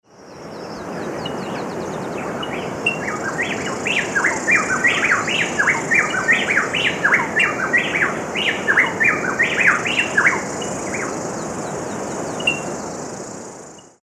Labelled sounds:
Plain-tailed Wren (Pheugopedius euophrys)
- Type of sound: song
- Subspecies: longipes
- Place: Napo: 4.5 km below Oyacachi, Ecuador
- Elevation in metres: 3350
- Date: 1996-01-11